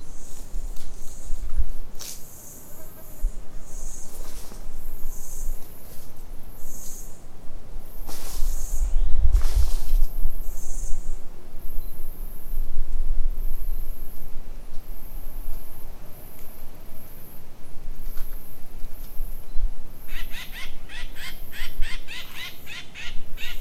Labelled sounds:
Northern Mountain Cacique (Cacicus leucoramphus)